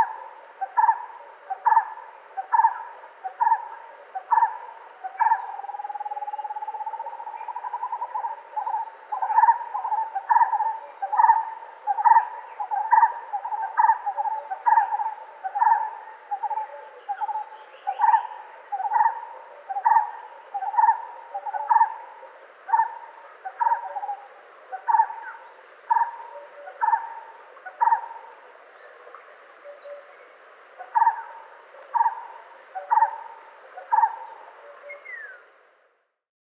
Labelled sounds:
Brown-headed Barbet (Psilopogon zeylanicus)
- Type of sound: song